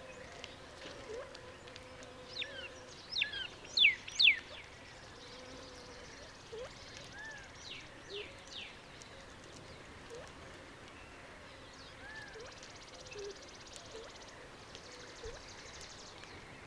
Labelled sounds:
Gambel's Quail (Callipepla gambelii)
- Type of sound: soft calls